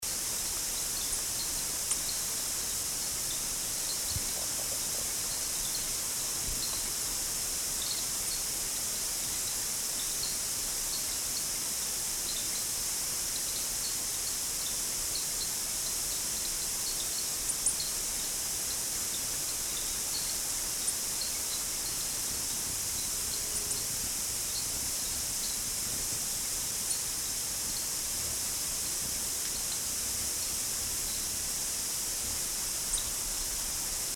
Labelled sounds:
Blue-and-black Tanager (Tangara vassorii)
- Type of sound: call
- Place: Hacienda Las Cruces (Area La Ceja), Toche, Municipio Ibague, Tolima, Colombia
- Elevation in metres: 2500
- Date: 1998-06-20 09:03